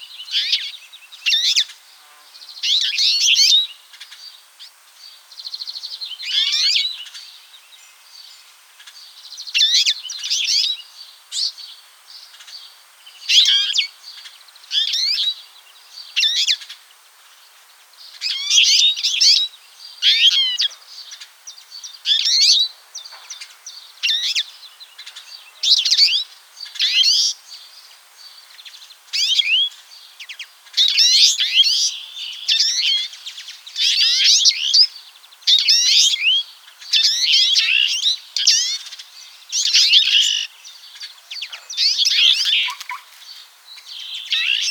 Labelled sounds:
Twite (Linaria flavirostris)
- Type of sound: song